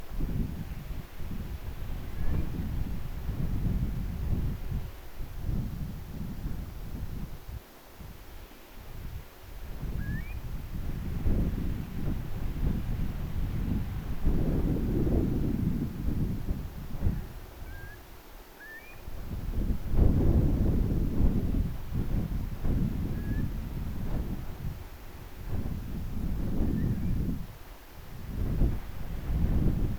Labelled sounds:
Eurasian Curlew (Numenius arquata)
- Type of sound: call
- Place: Balranald RSPB Reserve -- Car Park, Na h-Eileanan an Iar, Scotland, United Kingdom
- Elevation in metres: 0
- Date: 2021-11-07 22:50